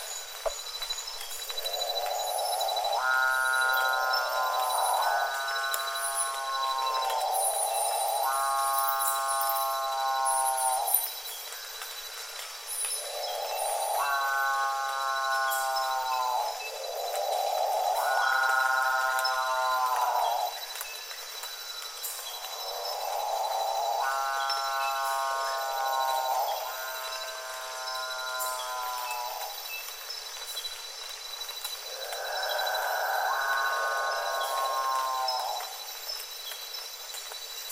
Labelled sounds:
Capuchinbird (Perissocephalus tricolor)
- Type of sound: song
- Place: ZF3, Km 41, Manaus, Brazil
- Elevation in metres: 130
- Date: 2014-04-27 05:30
- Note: They were about 6 individuals in a known lek site